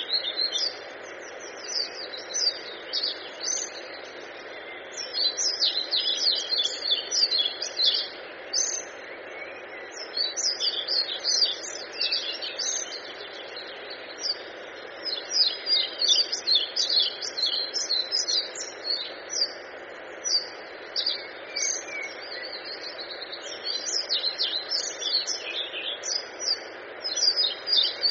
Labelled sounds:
European Pied Flycatcher (Ficedula hypoleuca)
- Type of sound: song